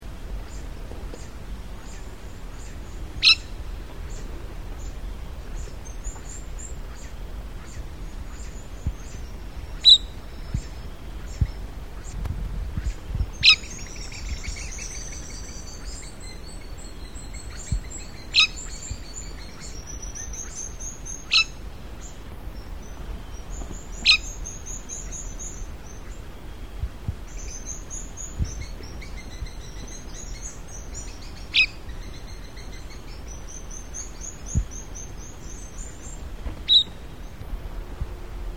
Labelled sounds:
Black-winged Parrot (Hapalopsittaca melanotis)
- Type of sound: call
- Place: Río Milluni low camp, near Titi Amaya; Inquisivi, La Paz, Bolivia
- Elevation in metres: 3100
- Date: 1993-11-22 7:30